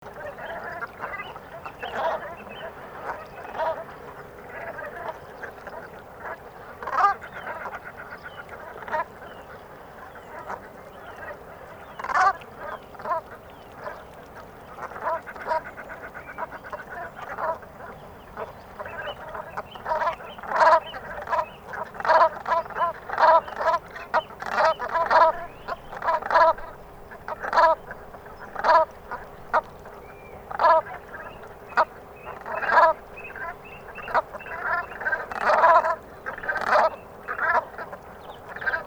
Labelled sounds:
Brant Goose (Branta bernicla)
- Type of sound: call
- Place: Lanmodez, Cotes-d'Armor, Brittany, France
- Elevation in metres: 0
- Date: 2011-01-25 16:30